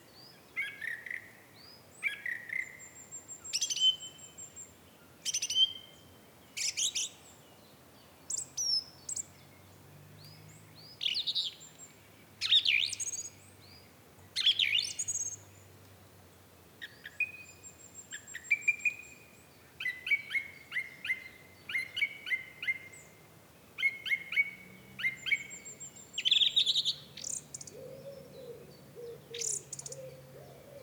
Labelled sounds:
Song Thrush (Turdus philomelos)
- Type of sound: song